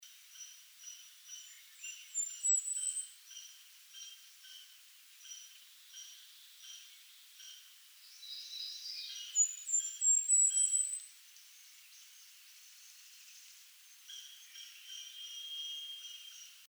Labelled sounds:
Golden-crowned Kinglet (Regulus satrapa)
- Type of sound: call
- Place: Beaver Lake Recreation Site, Liard Highway Km 10, British Columbia, Canada
- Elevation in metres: 550
- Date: 2014-06-15 09:05